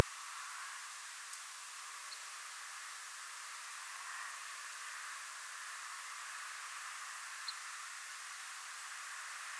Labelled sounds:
Ortolan Bunting (Emberiza hortulana)
- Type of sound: flight call
- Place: Maarn, Utrechtse Heuvelrug, Utrecht, Netherlands
- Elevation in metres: 10
- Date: 2018-08-29 00:30